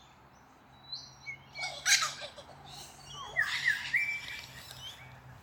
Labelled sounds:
Laughing Kookaburra (Dacelo novaeguineae)
- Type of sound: call
- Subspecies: novaeguineae
- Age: adult
- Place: Aspley, Brisbane City, Queensland, Australia
- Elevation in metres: 30
- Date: 2020-05-21 10:05
- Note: attack call made while swooping and chasing off a Grey Goshawk